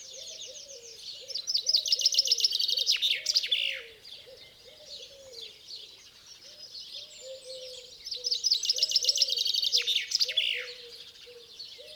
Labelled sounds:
Common Chaffinch (Fringilla coelebs)
- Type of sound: song